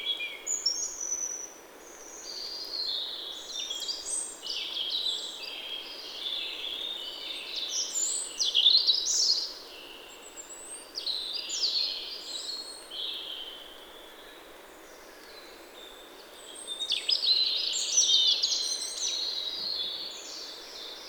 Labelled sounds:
European Robin (Erithacus rubecula)
- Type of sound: song